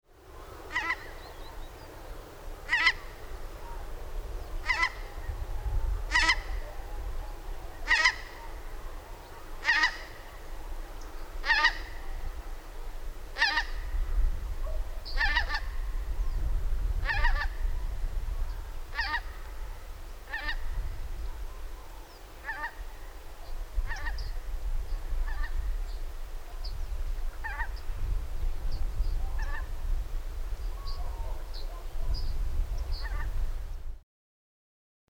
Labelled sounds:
Greater White-fronted Goose (Anser albifrons)
- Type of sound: flight call
- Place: Gmina Dzierzgowo (near Brzozowo-Czary), mławski, mazowieckie, Poland
- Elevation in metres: 130
- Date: 2017-10-16 09:30